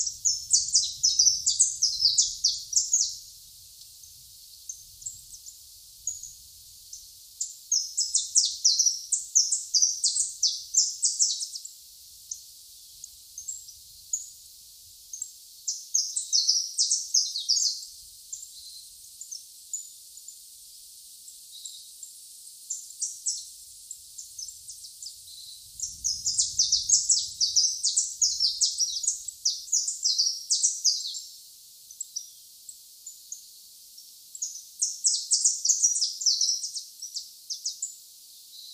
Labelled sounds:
Saffron Finch (Sicalis flaveola)
- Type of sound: song
- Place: Brusque - Santa Catarina State, Brazil
- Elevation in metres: 60
- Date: 2011-09-27 10:20